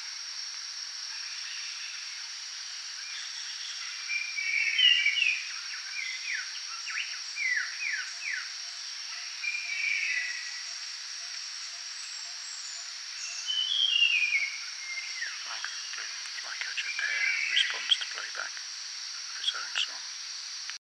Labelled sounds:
Mangrove Blue Flycatcher (Cyornis rufigastra)